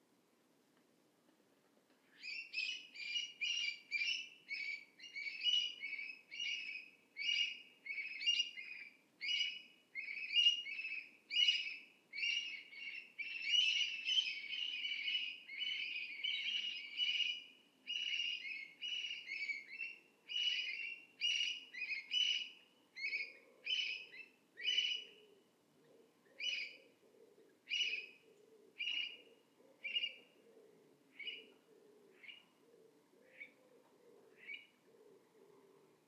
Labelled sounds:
Eurasian Stone-curlew (Burhinus oedicnemus)